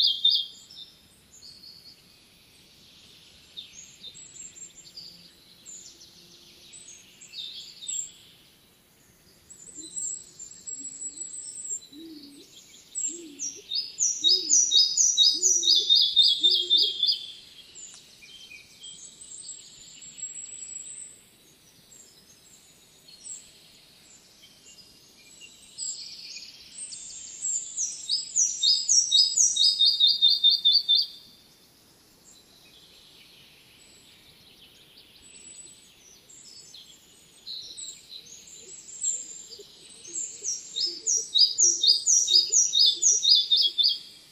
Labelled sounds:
Red-breasted Flycatcher (Ficedula parva)
- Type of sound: song